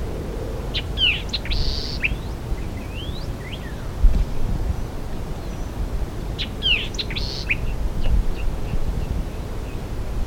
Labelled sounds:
White-eyed Vireo (Vireo griseus)
- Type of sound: song